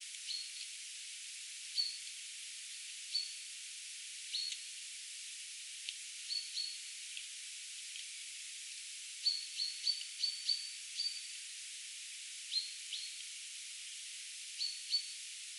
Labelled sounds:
Common Chaffinch (Fringilla coelebs)
- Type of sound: 'pink'
- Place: Siebentischwald, Augsburg, Bavarian Swabia, Bavaria, Germany
- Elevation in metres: 500
- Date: 2014-10-18 08:30
- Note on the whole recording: in a "river-side--aerea" in mixed forest -- sound was trapped -- should be same bird as XC199616